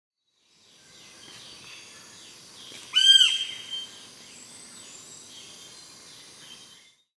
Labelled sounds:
Banded Woodpecker (Chrysophlegma miniaceum)
- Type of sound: call
- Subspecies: malaccense
- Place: Fraser's Hill, Pahang, Malaysia
- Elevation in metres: 1200
- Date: 2019-09-12 09:00